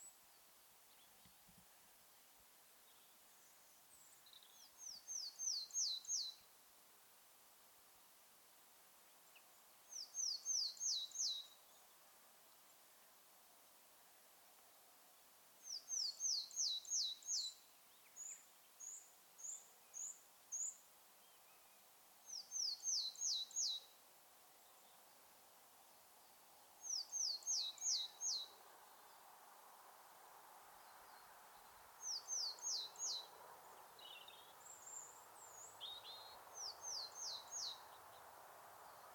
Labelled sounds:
Willow Tit (Poecile montanus)
- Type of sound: song
- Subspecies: kleinschmidti
- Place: Ken Dee Marshes, Dumfries and Galloway, Scotland, United Kingdom
- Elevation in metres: 50
- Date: 2024-02-11 11:00